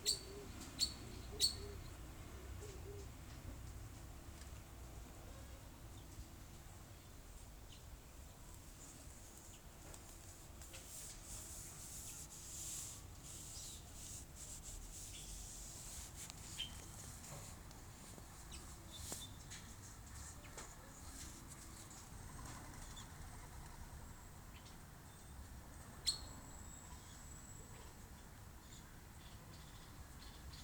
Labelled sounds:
Compact Weaver (Ploceus superciliosus)